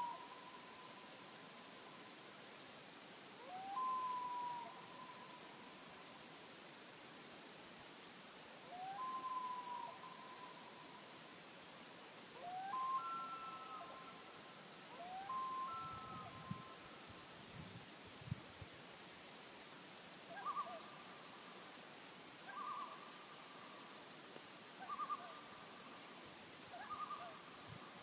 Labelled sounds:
Common Loon (Gavia immer)